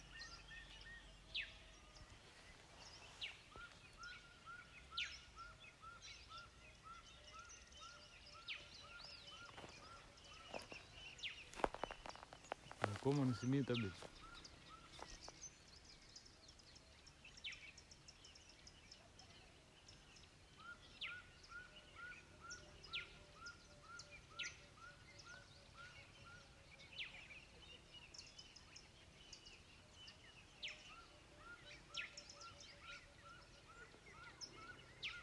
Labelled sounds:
Common Scimitarbill (Rhinopomastus cyanomelas)
- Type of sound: song
- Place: Zange Gate, Mkomazi NP, Tanzania
- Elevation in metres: 1000
- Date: 2020-10-17 7:42